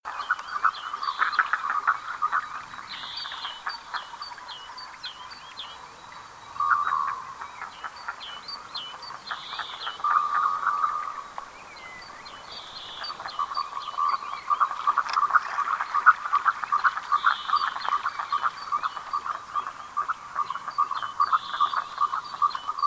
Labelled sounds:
Common Merganser (Mergus merganser)
- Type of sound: song
- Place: Kålsö NR, Mörkö, Stockholms län, Sweden
- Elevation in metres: 0
- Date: 2016-03-25 12:00
- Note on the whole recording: SNR 35dB(ISO/ITU)